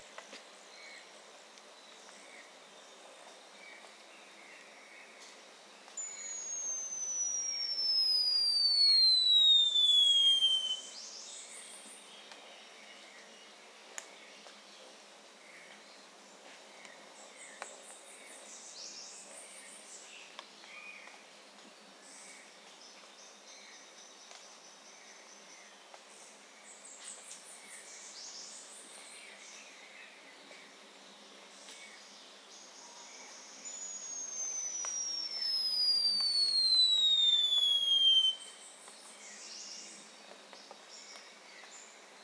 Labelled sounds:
Sharpbill (Oxyruncus cristatus)
- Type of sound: song
- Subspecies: cristatus
- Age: adult
- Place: Poções, State of Bahia, Brazil
- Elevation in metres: 950
- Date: 2023-10-12 10:38